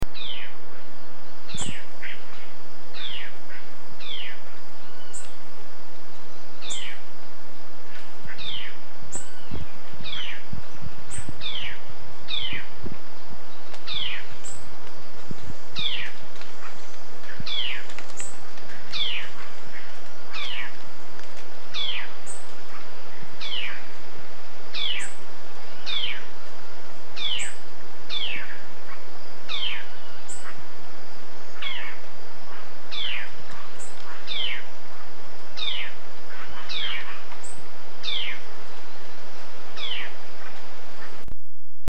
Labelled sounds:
Moustached Wren (Pheugopedius genibarbis)
- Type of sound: call
- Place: Reserva Ecológica de Guapiaçu, RJ, Brazil
- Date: 2007-07-02 12:15